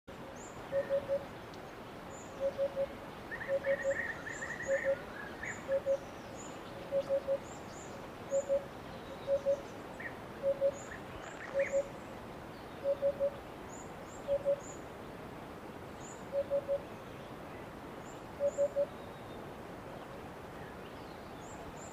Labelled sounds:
Eurasian Hoopoe (Upupa epops)
- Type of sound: song
- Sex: male
- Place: área recreativa del real de la jara, sevilla, andalucía, Spain
- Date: 2015-06-15
- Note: El lugar es una zona recreativa consistente en zona de merenderos y barbacoa y también senderos que atraviesan el ecosistema natural. Hay una charca serrana con carrizos y demás vegetación riparia, zonas adehesadas con grandes encinas y alcornoques, tierras de cultivo de anuales y algún arroyo, además de explotaciones porcinas